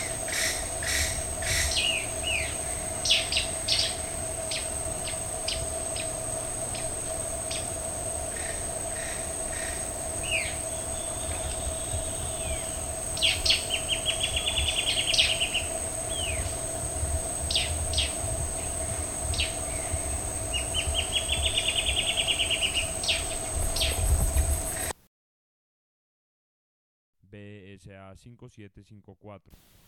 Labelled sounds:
Guianan Warbling Antbird (Hypocnemis cantator)